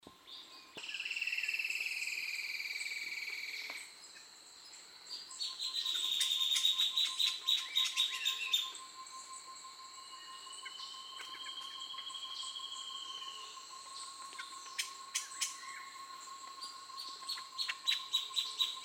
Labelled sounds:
Lesser Woodcreeper (Xiphorhynchus fuscus)
- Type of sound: call, song
- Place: Paratí. Patrimônio, Brazil
- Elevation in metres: 10
- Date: 2001-09-24 06:16
- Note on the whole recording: humid forest - 2 birds singing